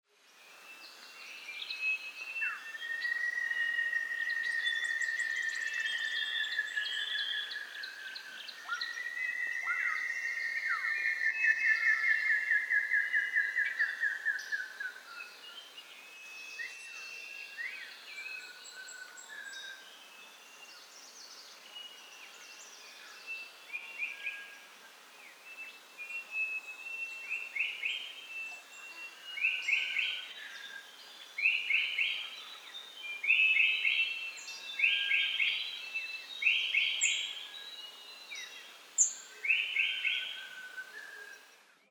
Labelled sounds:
Dusky Long-tailed Cuckoo (Cercococcyx mechowi)
- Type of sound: call, song
- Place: Budongo Forest, Uganda
- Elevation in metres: 1100
- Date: 2015-03-14 08:36